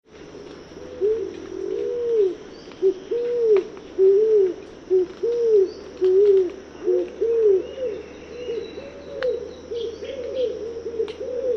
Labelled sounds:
Red-bellied Fruit Dove (Ptilinopus greyi)
- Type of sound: song
- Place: Ouvea, New Caledonia, France
- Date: 2009-06-30